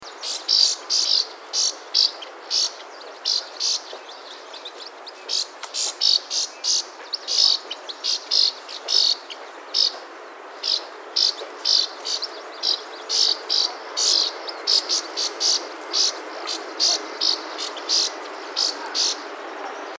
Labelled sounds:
Spectacled Parrotbill (Sinosuthora conspicillata)
- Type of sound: call
- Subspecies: conspicillata
- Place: Reed Lake, Jiuzhaigou National Park, Sichuan, China
- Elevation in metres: 2300
- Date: 2013-06-05 16:48
- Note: Several birds calling in response to playback. Same birds as on XC161097